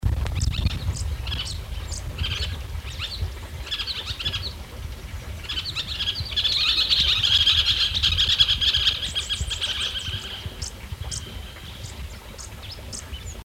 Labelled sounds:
Andean Parakeet (Bolborhynchus orbygnesius)
- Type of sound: call
- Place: Salta: Finca El Candado, Argentina
- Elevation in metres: 2860
- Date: 2015-01-22 07:27
- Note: Take-off calls from group of 8 or 9 birds feeding on Schinus berries. Second documented record of species from Argentina (first was at same spot 27-28 Mar 2009)